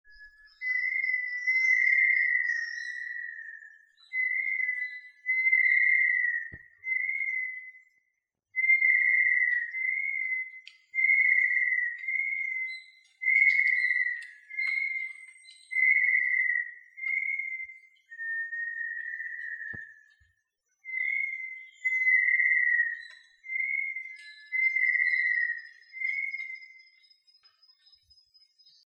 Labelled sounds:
Little Tinamou (Crypturellus soui)
- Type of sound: song
- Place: Carajás National Park - Parauapebas - Pará - Brasíl, Brazil
- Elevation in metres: 700
- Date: 2017-04-21 11:30